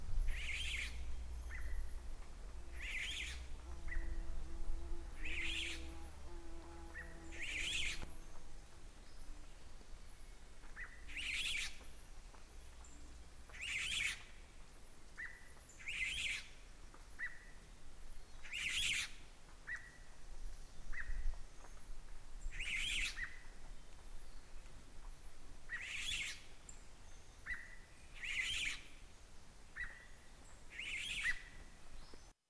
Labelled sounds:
White-throated Jay (Cyanolyca mirabilis)
- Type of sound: call
- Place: Ejido Carrizal de Bravo, Guerrero, Mexico
- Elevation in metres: 2633
- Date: 2010-06-12 9:07
- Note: commonest call type